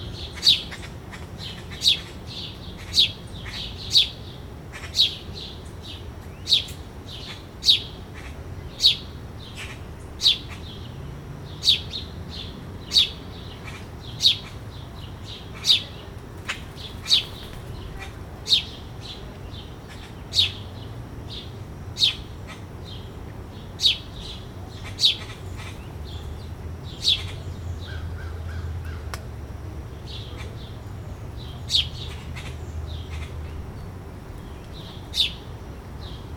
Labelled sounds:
House Sparrow (Passer domesticus)
- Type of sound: call